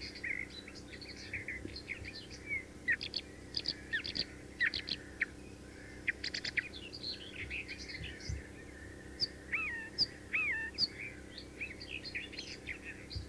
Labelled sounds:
Marsh Warbler (Acrocephalus palustris)
- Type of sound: song